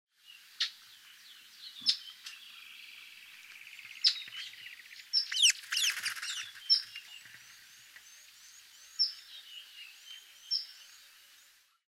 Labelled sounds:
Red-headed Weaver (Anaplectes rubriceps)
- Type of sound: call
- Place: Mahango Game reserve, Namibia
- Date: 2016-11-19 6:30